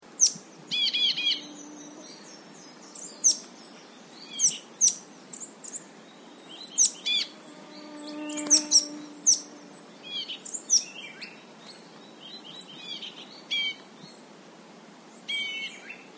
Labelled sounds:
Orange-bellied Euphonia (Euphonia xanthogaster)
- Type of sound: call, song
- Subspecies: ruficeps
- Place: Old rd Cochabamba - V. Tunari, Camp 4; Carrasco NP, Cochabamba, Bolivia
- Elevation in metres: 1000
- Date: 1996-08-26 8:40
- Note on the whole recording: Probably after playback. Scores for single call